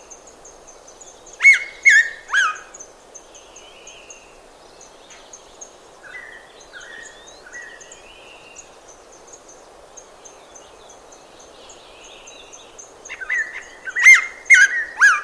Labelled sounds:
Giant Laughingthrush (Ianthocincla maxima)
- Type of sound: call